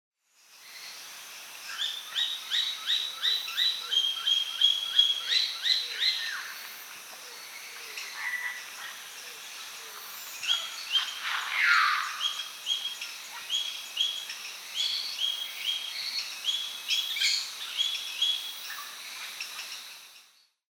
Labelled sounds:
Variable Goshawk (Accipiter hiogaster)
- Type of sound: call
- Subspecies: bougainvillei
- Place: Kaitare'ei, Kunua District, Autonomous Region of Bougainville, Papua New Guinea
- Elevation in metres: 700
- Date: 2019-10-25 06:30